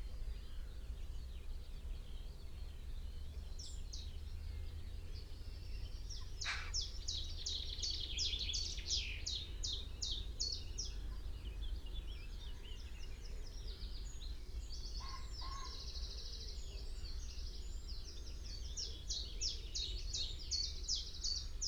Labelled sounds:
Carrion Crow (Corvus corone)